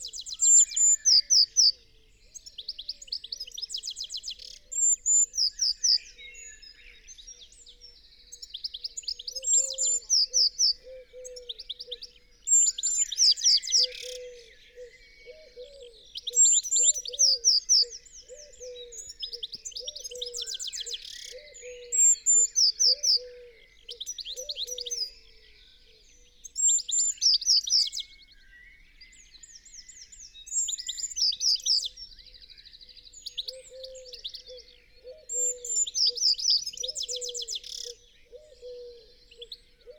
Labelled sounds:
Eurasian Blue Tit (Cyanistes caeruleus)
- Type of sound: song
- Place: Ryedale District (near Helperthorpe), North Yorkshire, England, United Kingdom
- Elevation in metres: 80
- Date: 2015-05-07 04:43